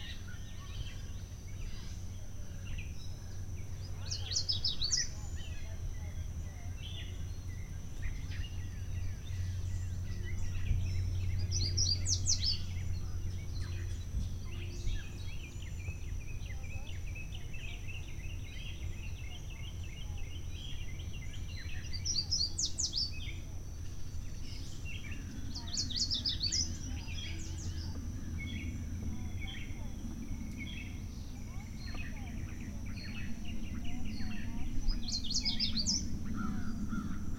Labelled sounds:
American Yellow Warbler (Setophaga aestiva)
- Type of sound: song